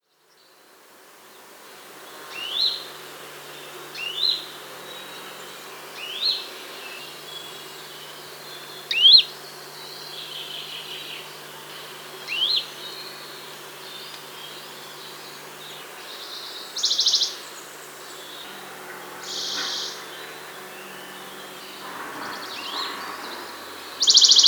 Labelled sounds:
Western Bonelli's Warbler (Phylloscopus bonelli)
- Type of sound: song
- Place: Monte Baldo, Verona, Veneto, Italy
- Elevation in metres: 1000
- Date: 2017-06-10 09:30